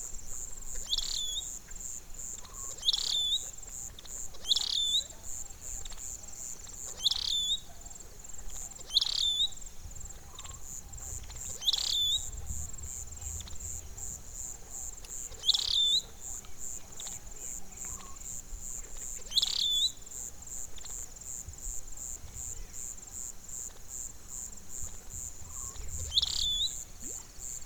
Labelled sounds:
Four-banded Sandgrouse (Pterocles quadricinctus)
- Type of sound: call
- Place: Larabanga, West Gonja, Northern Region, Ghana
- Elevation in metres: 170
- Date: 2001-01-28 18:30
- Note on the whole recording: No modification. By the village pond, but no exact location